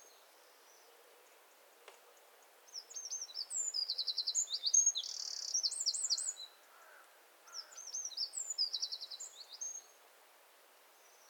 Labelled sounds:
Eurasian Wren (Troglodytes troglodytes)